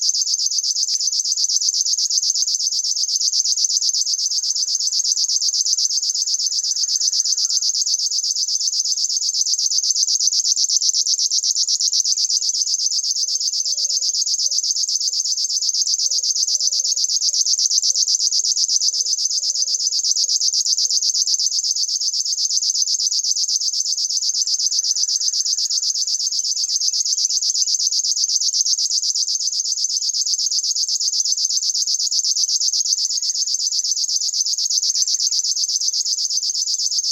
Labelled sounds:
River Warbler (Locustella fluviatilis)
- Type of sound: song